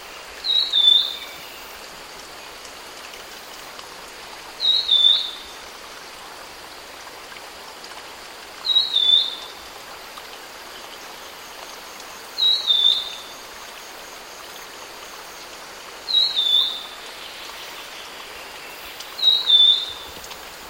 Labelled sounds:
Bornean Black-capped Babbler (Pellorneum capistratoides)
- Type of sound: song
- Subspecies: morrelli
- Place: Paya Maga, Sarawak, Borneo, Malaysia
- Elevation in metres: 1200
- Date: 2014-11-02 08:00